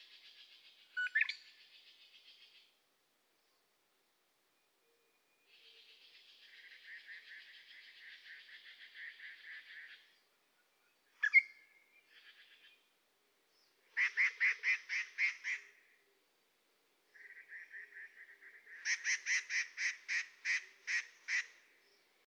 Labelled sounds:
Grey Treepie (Dendrocitta formosae)
- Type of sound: call